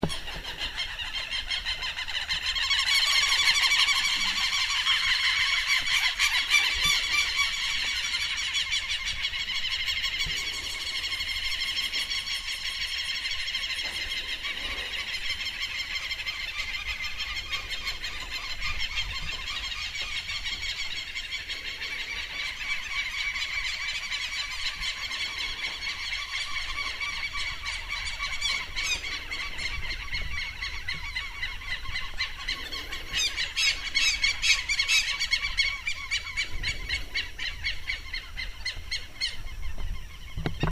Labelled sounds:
Southern Lapwing (Vanellus chilensis)
- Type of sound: call
- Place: Estancia El Estero, Alejandra, Ruta 1, Santa Fe, Argentina
- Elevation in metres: 50
- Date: 2012-03-05